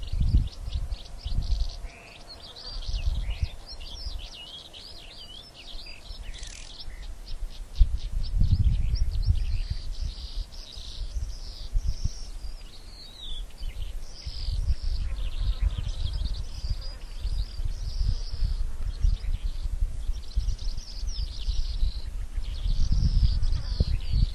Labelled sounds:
Calandra Lark (Melanocorypha calandra)
- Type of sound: song